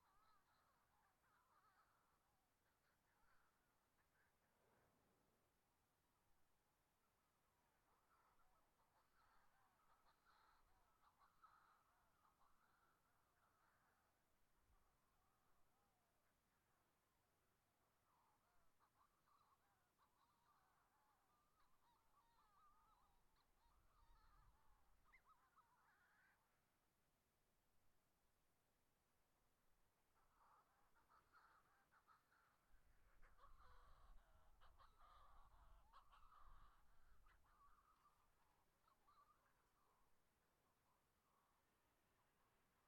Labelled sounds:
Manx Shearwater (Puffinus puffinus)